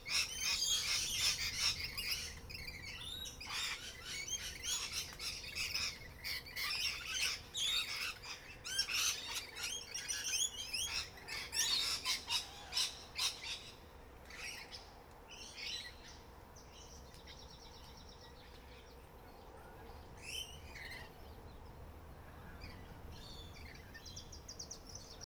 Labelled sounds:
Rainbow Lorikeet (Trichoglossus moluccanus)